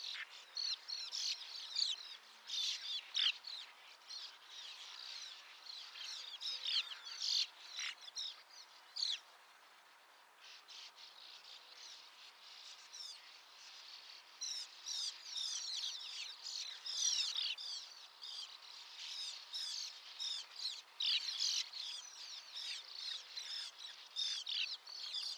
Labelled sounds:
Sand Martin (Riparia riparia)